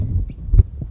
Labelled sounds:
Western Yellow Wagtail (Motacilla flava)
- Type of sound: call
- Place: Herdlevær, Øygarden, Hordaland, Norway
- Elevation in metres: 10
- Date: 2021-09-16 10:00